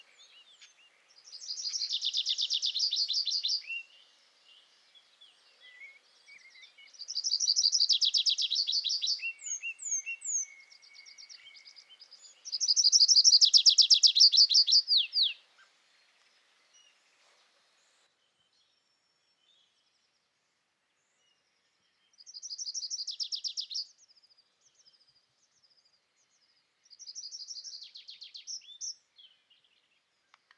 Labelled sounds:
Tree Pipit (Anthus trivialis)
- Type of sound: song, subsong
- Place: Arrondissement de Montbard (near Montigny-sur-Armançon), Côte-d'Or, Bourgogne-Franche-Comté, France
- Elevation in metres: 320
- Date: 2023-04-16 07:45